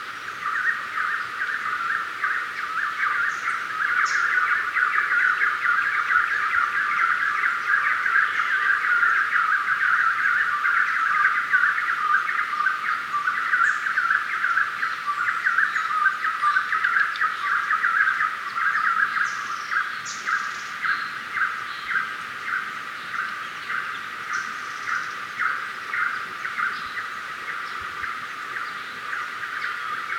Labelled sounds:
Chestnut Wood Quail (Odontophorus hyperythrus)
- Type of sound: duet